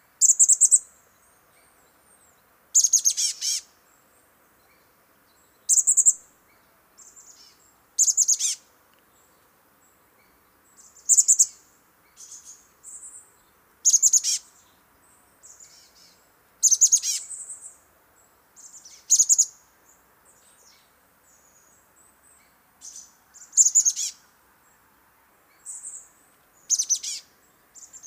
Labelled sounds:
Chestnut-backed Chickadee (Poecile rufescens)
- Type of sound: call